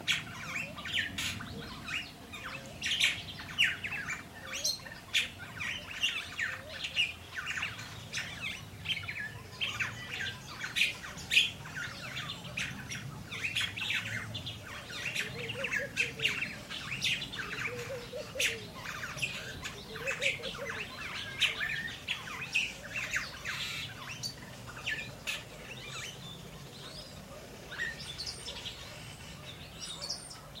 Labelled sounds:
Cape Starling (Lamprotornis nitens)
- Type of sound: song
- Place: Grahamstown, Western District, Eastern Cape, South Africa
- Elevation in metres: 320
- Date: 2014-08-04 14:00
- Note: Recorded on my camera as a movieclip and then made into an MP3 soundclip. Large suburban tree with berries in a shrub nearby. Sitting and calling in a continuous warbling for a long time. Other glossy starings in the same tree with it. Sunny warm winters day and a food source near by